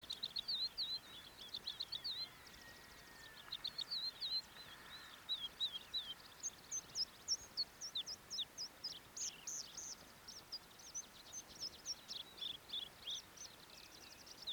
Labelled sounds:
Singing Bush Lark (Mirafra cantillans)
- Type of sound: song
- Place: Al Husayni, Sabyaa, Jazan, Saudi Arabia
- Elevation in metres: 60
- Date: 2021-05-15 07:00